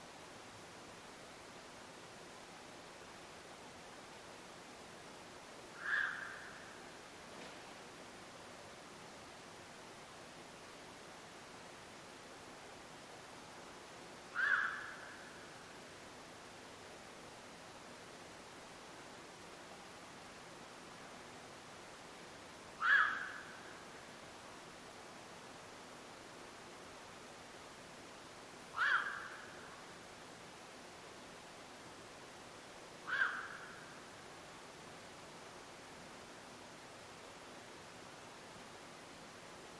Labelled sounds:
Black-crowned Night Heron (Nycticorax nycticorax)
- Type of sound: nocturnal flight call
- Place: Valencia city, Comunidad Valenciana, Spain
- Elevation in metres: 10
- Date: 2020-04-18 02:37
- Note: Recorded in the city. Unedited. This is a section of XC547031